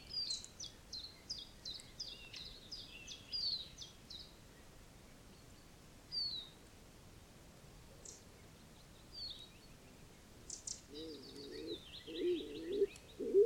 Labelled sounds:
Stock Dove (Columba oenas)
- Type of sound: song